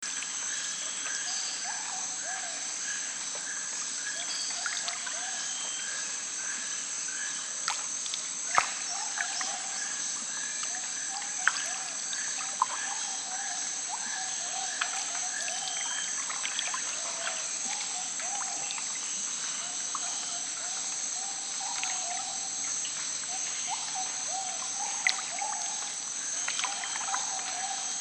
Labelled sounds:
Short-billed Pigeon (Patagioenas nigrirostris)
- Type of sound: song
- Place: Colorado, Sarapiqui, Limon, Costa Rica
- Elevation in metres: 20
- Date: 1997-11-25 08:00